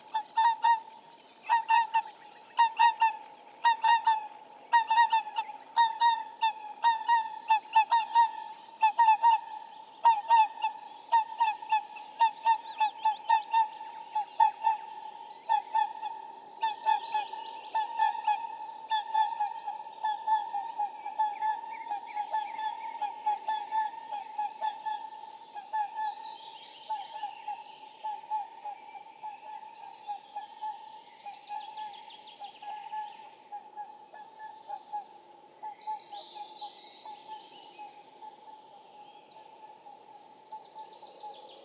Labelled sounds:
Whooper Swan (Cygnus cygnus)
- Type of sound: flight call
- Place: Holmsjöarna, Borlänge, Sweden
- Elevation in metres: 110
- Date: 2020-05-21 03:57
- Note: A pair of swans flew across the forest between the lakes